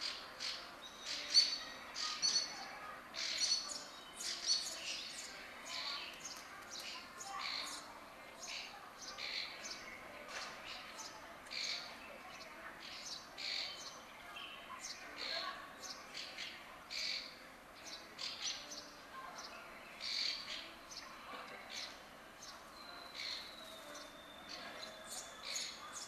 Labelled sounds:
Chinese Blackbird (Turdus mandarinus)
- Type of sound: begging call